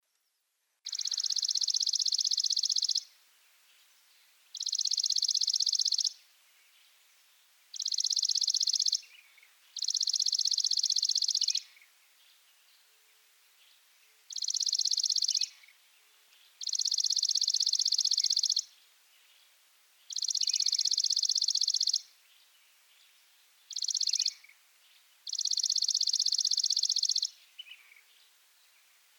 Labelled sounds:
Chipping Sparrow (Spizella passerina)
- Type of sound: song
- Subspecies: arizonae
- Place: Rose Mine Valley, San Bernardino Mountains, San Bernardino, California, United States
- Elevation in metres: 2000
- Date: 2001-05-22 05:10